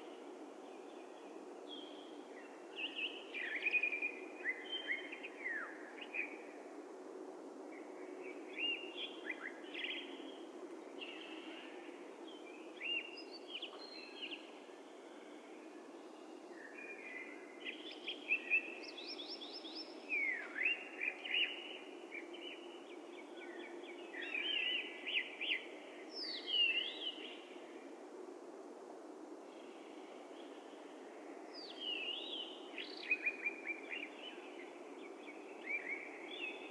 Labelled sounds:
Chinese Blackbird (Turdus mandarinus)
- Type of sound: dawn song